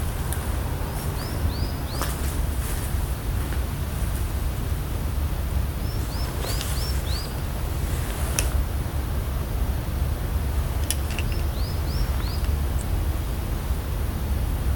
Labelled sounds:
Scarlet Minivet (Pericrocotus speciosus)
- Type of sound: call, song
- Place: 金門斗門登山步道, Taiwan
- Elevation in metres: 40
- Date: 2017-12-28 08:45
- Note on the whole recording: Unknown bulbul call from upper-hill about 80-200 meters far. Quite similar to call of Brown-eared Bulbul